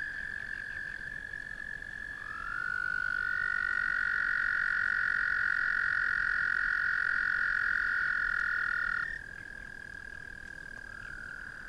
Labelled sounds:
American Toad (Anaxyrus americanus)
- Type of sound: advertisement call